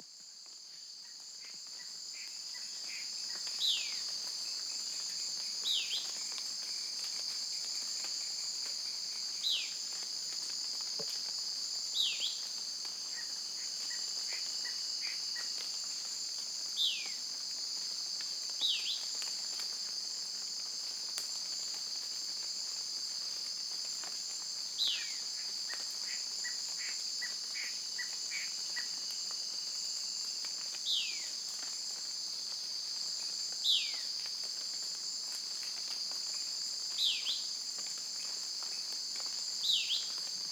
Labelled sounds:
Euler's Flycatcher (Lathrotriccus euleri)
- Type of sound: call
- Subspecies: lawrencei
- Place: Saül, French Guiana
- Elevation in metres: 220
- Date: 2023-05-27